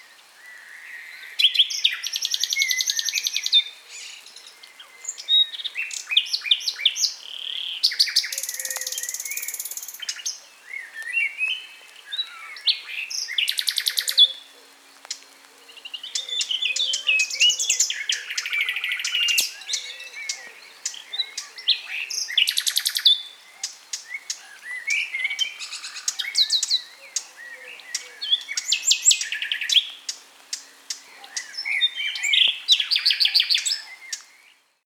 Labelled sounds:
Common Nightingale (Luscinia megarhynchos)
- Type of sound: song